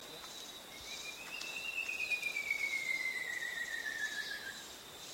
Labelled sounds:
Ivory-billed Woodcreeper (Xiphorhynchus flavigaster)
- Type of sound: song
- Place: Versalles, Nicaragua
- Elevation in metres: 1000
- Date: 2016-07-29 10:00